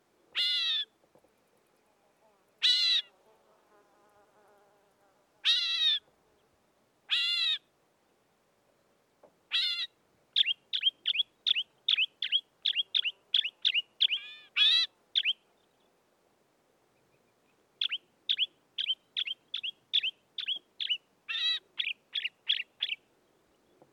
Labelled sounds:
Cape Longclaw (Macronyx capensis)